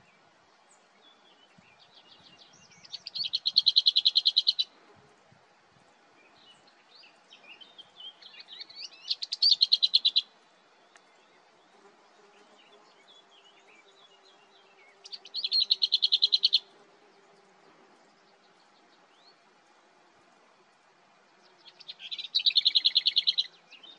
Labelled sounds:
Lesser Whitethroat (Curruca curruca)
- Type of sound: song